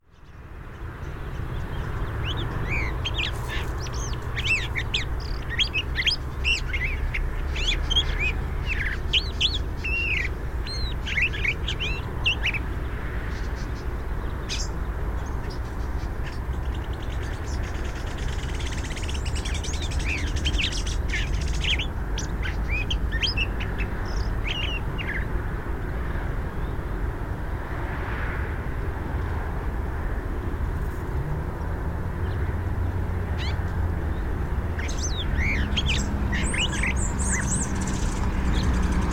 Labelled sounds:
Curve-billed Thrasher (Toxostoma curvirostre)
- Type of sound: song
- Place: San Jerónimo Tlacochahuaya, San Jerónimo Tlacochahuaya, Oaxaca, Mexico
- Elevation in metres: 1600
- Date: 2019-04-14 10:00
- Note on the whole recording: Bird singing at the top of a 5-m tree close to the main road Oaxaca-Tlacolula. Vegetation type: agricultural field. Equipment: Ornitronik 23" mono and Tascam DR-40. Normalized recording